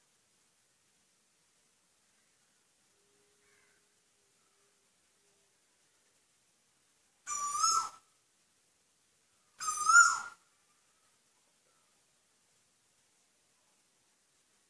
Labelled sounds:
Asian Koel (Eudynamys scolopaceus)
- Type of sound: call